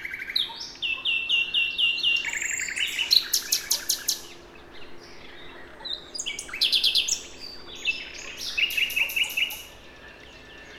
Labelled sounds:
Common Nightingale (Luscinia megarhynchos)
- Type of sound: song